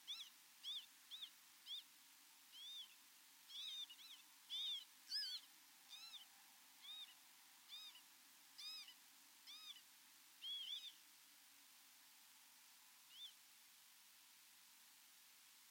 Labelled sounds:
Northern Lapwing (Vanellus vanellus)
- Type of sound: alarm call